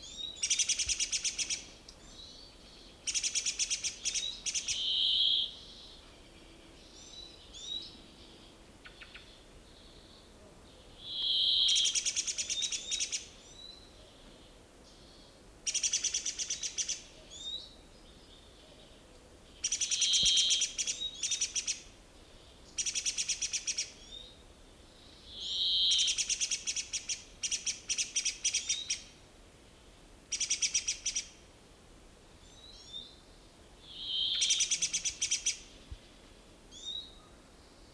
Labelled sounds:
Song Thrush (Turdus philomelos)
- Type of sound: alarm call